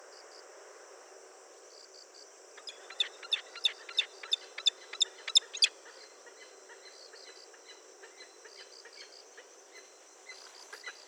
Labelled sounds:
Peregrine Falcon (Falco peregrinus)
- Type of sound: call
- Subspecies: peregrinator
- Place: Mai Po Nature Reserve, Hong Kong, China
- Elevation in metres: 5
- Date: 2021-11-18 18:00